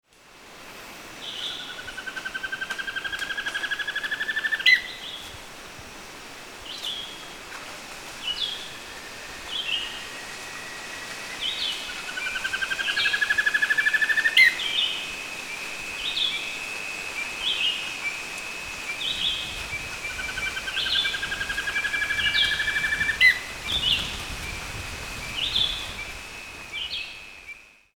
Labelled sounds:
Greyish Mourner (Rhytipterna simplex)
- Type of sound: call
- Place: Kourou, Petit Saut (route forestière crique eau claire), French Guiana
- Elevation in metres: 45
- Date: 2011-09-02